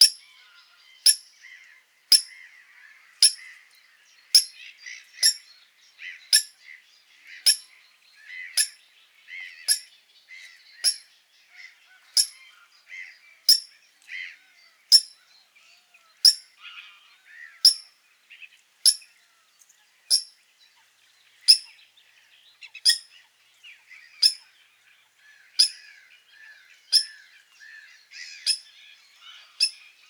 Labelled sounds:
Eurasian Coot (Fulica atra)
- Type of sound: alarm call